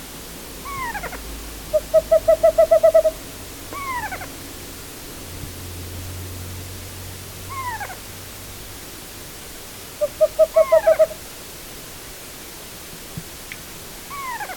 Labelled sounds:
Western Screech Owl (Megascops kennicottii)